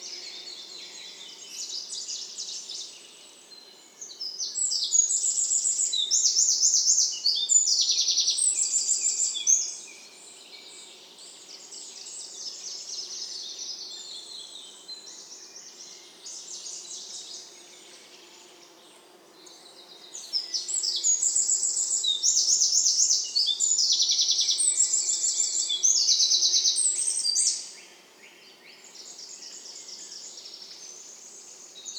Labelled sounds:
Eurasian Wren (Troglodytes troglodytes)
- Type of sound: song